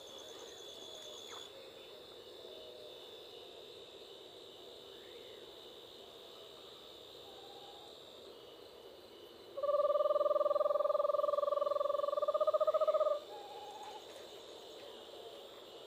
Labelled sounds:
Eastern Screech Owl (Megascops asio)
- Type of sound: song